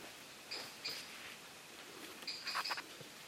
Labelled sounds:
Helmeted Pygmy Tyrant (Lophotriccus galeatus)
- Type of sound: call, duet
- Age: adult
- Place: Feliz Natal, Fazenda Bahia, Mato Grosso, Brazil
- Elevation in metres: 360
- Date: 2023-02-22 9:01
- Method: in the hand